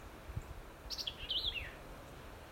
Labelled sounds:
White-eyed Vireo (Vireo griseus)
- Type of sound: song
- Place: Stadtplatz (near Boerne), Kendall County, Texas, United States
- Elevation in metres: 420
- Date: 2019-03-28 14:30